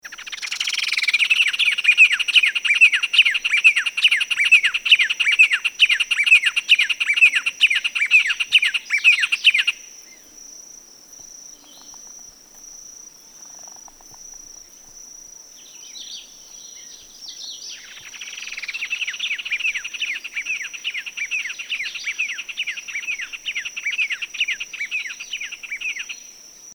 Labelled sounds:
White-rumped Tanager (Cypsnagra hirundinacea)
- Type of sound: canto
- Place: Cerrado da Fazenda Ecológica, Taquarucu-TO, Tocantins, Brazil
- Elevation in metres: 670
- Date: 2016-04-15 06:35
- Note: remarks:Dueto; habitat:Cerrado; recorder:Sony PCM-M10; microphone:Sennheiser ME-066; volume setting:5.; weather:Ensolarado